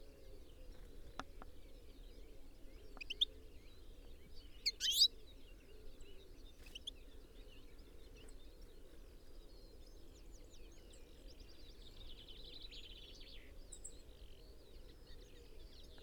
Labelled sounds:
European Goldfinch (Carduelis carduelis)
- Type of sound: call
- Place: Ryedale District (near Helperthorpe), North Yorkshire, England, United Kingdom
- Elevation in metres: 80
- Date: 2017-06-21 06:17